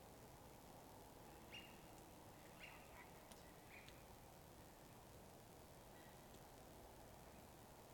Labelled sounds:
Eurasian Wigeon (Mareca penelope)
- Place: Great Britain (near Highbridge), Somerset, England, United Kingdom
- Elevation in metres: 10
- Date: 2021-03-02 01:30
- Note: Cloudy night, this was heard shortly after a light shower